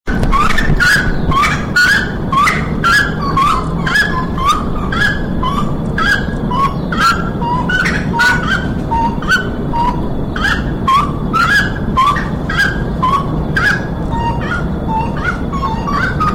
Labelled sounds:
Grey-cowled Wood Rail (Aramides cajaneus)
- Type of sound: song
- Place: Setor Jaó - Goiânia, Goiás, Brazil
- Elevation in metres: 740
- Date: 2009-07-23 06:30
- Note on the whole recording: Área central e úmida do bairro setor Jaó-Goiânia, Goiás